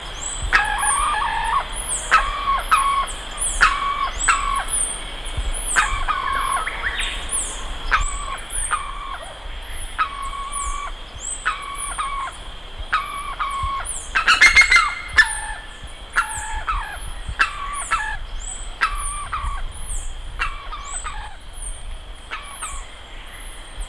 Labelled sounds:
Band-tailed Guan (Penelope argyrotis)
- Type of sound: call
- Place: La Azulita road, Merida, Venezuela
- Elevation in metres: 1200
- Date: 1995-02-27 06:00
- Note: ID certainty 100%. (Archiv. tape 15 side B track 10 seq. B)